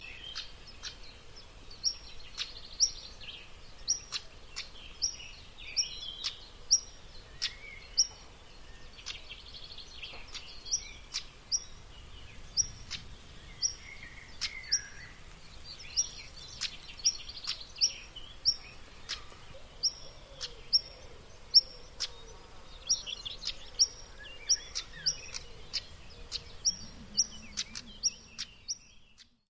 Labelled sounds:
European Stonechat (Saxicola rubicola)
- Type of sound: call
- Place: Arrondissement de Châtellerault (near Berthegon), Vienne, Nouvelle-Aquitaine, France
- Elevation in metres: 80
- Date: 2021-04-28 13:00